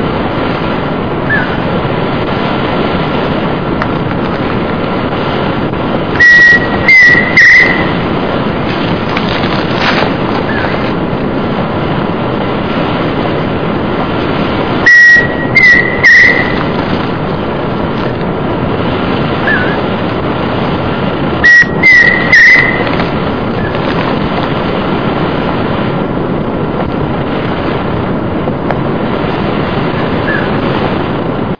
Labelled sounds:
Pheasant Cuckoo (Dromococcyx phasianellus)
- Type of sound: song